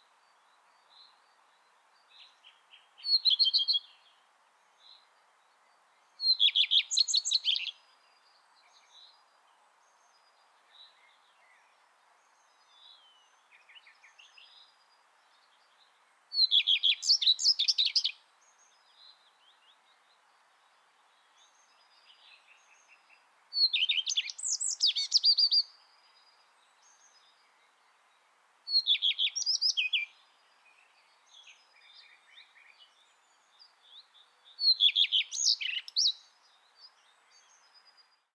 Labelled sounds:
Common Redstart (Phoenicurus phoenicurus)
- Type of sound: song